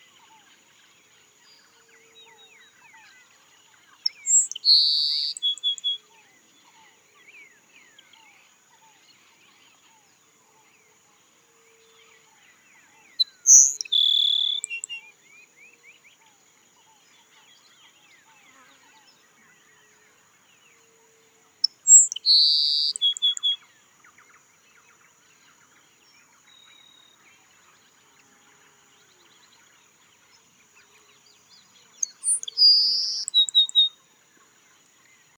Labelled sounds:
Grassland Sparrow (Ammodramus humeralis)
- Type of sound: song